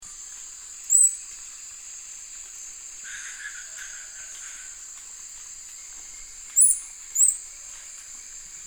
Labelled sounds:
Rufous-breasted Piculet (Picumnus rufiventris)
- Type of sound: song
- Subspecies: rufiventris
- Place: Yasuní Research Station, Parque Nacional Yasuní, Orellana, Ecuador
- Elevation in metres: 250
- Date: 2011-01-12 08:00
- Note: song from a male near his drumming perch